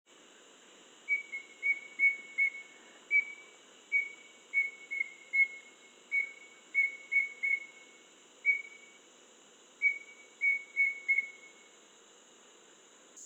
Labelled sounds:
Grey-headed Robin (Heteromyias cinereifrons)
- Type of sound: song
- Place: Lake Eacham, Atherton Tableland Qld, Australia
- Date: 2011-12-25 15:14